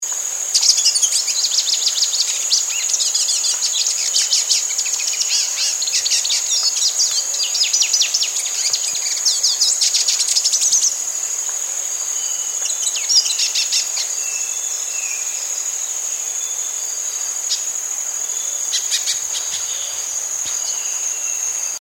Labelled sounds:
Yellow-bellied Siskin (Spinus xanthogastrus)
- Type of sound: song
- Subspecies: xanthogastrus
- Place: NW of La Celica, Pichincha, Ecuador
- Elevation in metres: 250
- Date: 2001-07-31 07:30